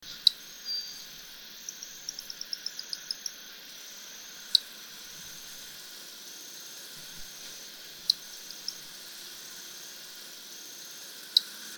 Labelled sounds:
Fork-tailed Flycatcher (Tyrannus savana)
- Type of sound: call
- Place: Três Lagoas, Mato Grosso do Sul, Brazil
- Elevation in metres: 320
- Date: 2016-10-22 07:00